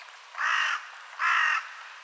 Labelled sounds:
Carrion Crow (Corvus corone)
- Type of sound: call
- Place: Baikal Ringing Station, Tankhoy, Irkutsk, Russian Federation
- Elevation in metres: 440
- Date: 2018-05-24 05:47